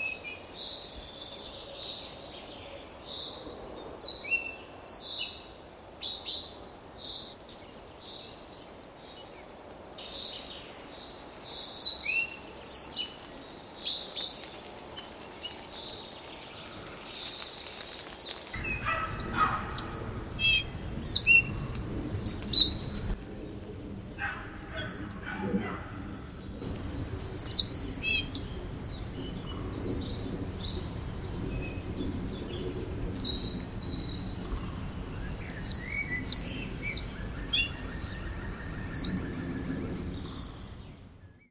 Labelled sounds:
Collared Flycatcher (Ficedula albicollis)
- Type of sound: song